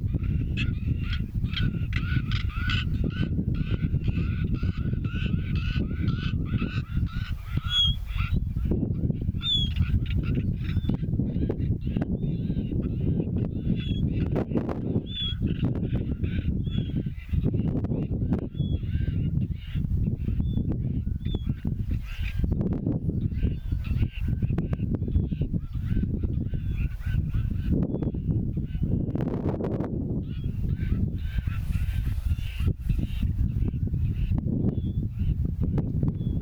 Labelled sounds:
Northern Black Korhaan (Afrotis afraoides)
- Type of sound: call